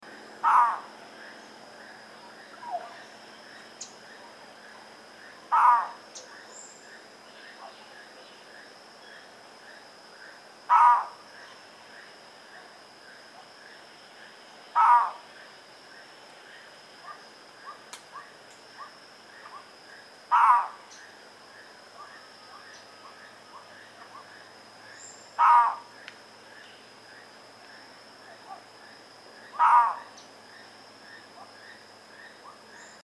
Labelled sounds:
Broad-billed Motmot (Electron platyrhynchum)
- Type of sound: call
- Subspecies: minus
- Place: Rancho Naturalista, Cartago, Costa Rica
- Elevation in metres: 950
- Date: 2019-02-17